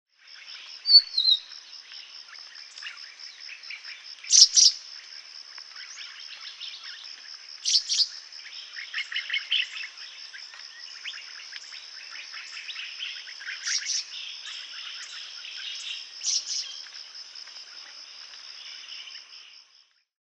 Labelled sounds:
Streaked Bulbul (Ixos malaccensis)
- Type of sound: call, song
- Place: Danum Valley, Sabah, Borneo, Malaysia
- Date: 2017-02-17 06:30